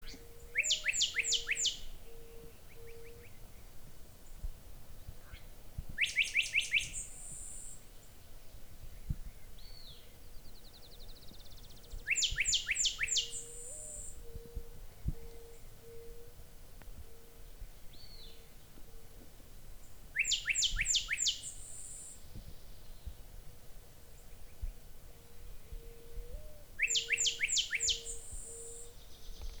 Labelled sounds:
Puerto Rican Bullfinch (Melopyrrha portoricensis)
- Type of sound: song
- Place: Bosque Estatal Guanica, Puerto Rico
- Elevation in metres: 150
- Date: 2012-03-28 8:00